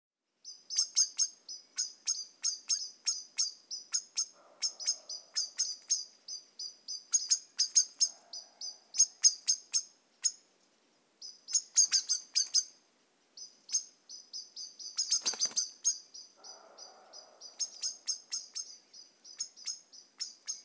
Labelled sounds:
Common Blackbird (Turdus merula)
- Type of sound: call, evening alarm
- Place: Salvezines, Aude, Occitanie, France
- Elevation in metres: 1100
- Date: 2022-02-26 18:55